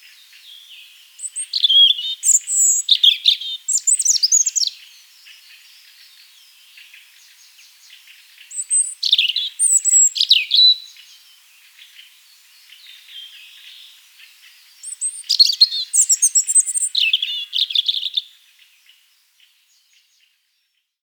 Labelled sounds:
European Robin (Erithacus rubecula)
- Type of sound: song